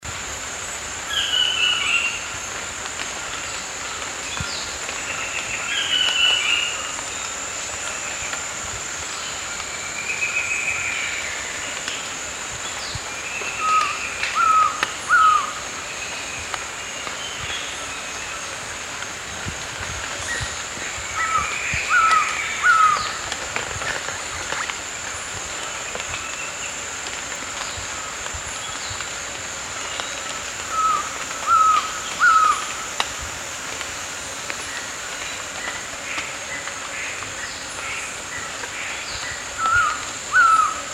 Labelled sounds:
Black-throated Trogon (Trogon rufus)
- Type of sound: song
- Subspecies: sulphureus
- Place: Pastaza: Kapawi area, left bank Río Pastaza, Ecuador
- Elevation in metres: 200
- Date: 1996-10-24 7:45